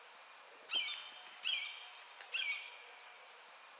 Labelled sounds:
Red-shouldered Hawk (Buteo lineatus)
- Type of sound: call
- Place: Marietta, Cobb County, Georgia, United States
- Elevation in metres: 240
- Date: 2014-04-11 08:00